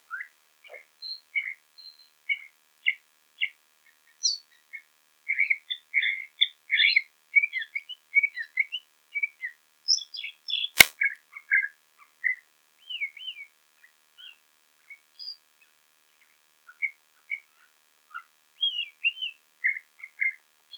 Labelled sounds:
California Thrasher (Toxostoma redivivum)
- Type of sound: song
- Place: Sierra Nevada (near Wofford Heights), Kern County, California, United States
- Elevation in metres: 1000
- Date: 2021-01-03 09:30